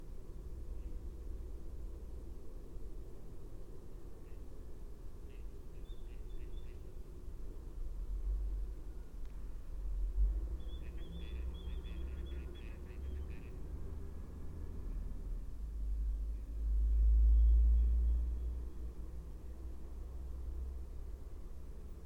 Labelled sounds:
Gadwall (Mareca strepera)
- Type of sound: nocturnal flight call
- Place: Great Britain, North Yorkshire, England, United Kingdom
- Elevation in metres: 30
- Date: 2020-09-16 01:30